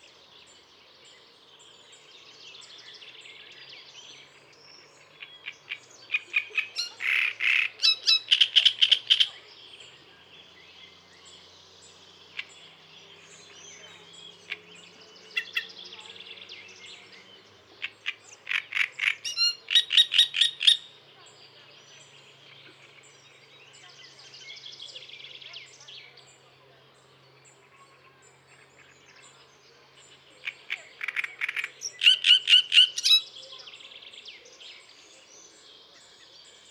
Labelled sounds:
Great Reed Warbler (Acrocephalus arundinaceus)
- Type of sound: song